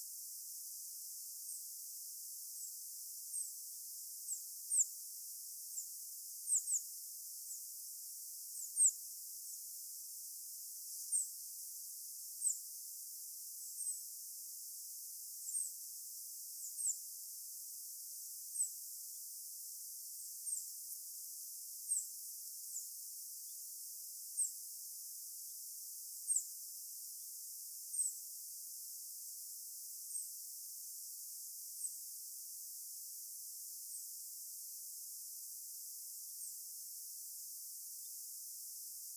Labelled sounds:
Rock Bunting (Emberiza cia)
- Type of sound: call